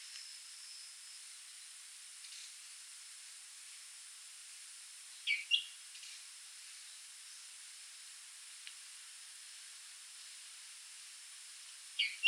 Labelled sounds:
Dwarf Tyrant-Manakin (Tyranneutes stolzmanni)
- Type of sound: song